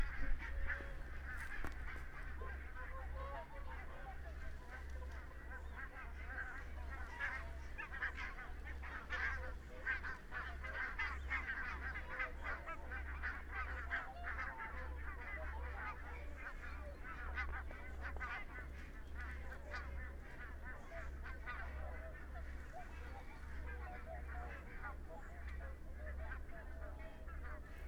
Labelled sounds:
Barnacle Goose (Branta leucopsis)
- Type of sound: call, flight call
- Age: adult
- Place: Caerlaverock WWT, Dumfriesshire, Scotland, United Kingdom
- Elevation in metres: 10
- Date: 2022-01-31 08:22